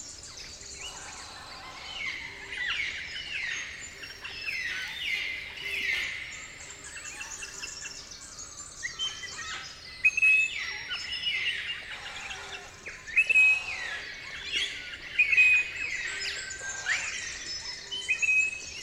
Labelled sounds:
Crimson Rosella (Platycercus elegans)
- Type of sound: call